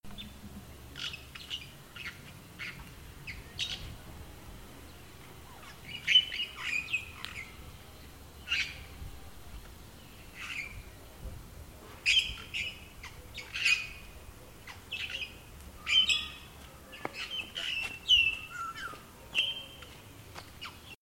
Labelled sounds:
Cape Parrot (Poicephalus robustus)
- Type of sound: call
- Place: East London (near King William's Town), Amatole, Eastern Cape, South Africa
- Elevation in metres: 380
- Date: 2015-08-22 12:30
- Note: Birds calling from wild plum trees in suburban area in King William's Town